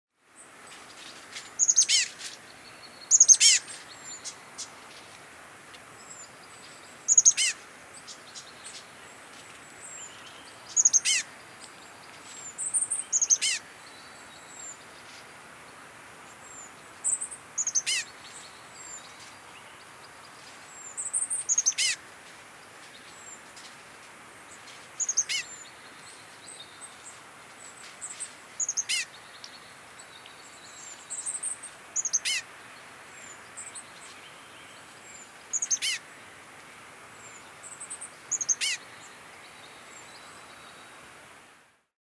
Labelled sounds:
Chestnut-backed Chickadee (Poecile rufescens)
- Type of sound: call
- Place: Patrick Point State Park, Humboldt County, California, United States
- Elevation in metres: 100
- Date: 2017-01-28 08:01